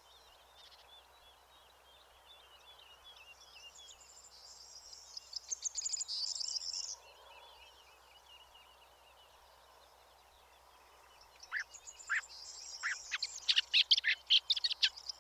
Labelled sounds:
Woodchat Shrike (Lanius senator)
- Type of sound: song